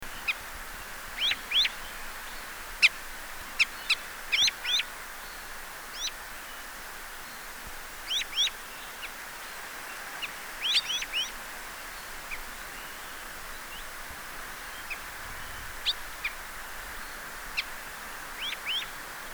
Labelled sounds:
Blue Swallow (Hirundo atrocaerulea)
- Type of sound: flight call
- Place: Chelinda Campground, Nyika National Park, Rumphi, Northern Region, Malawi
- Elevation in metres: 2300
- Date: 2015-12-01 19:03
- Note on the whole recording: Several birds feeding over the campsite and adjacent trees near dusk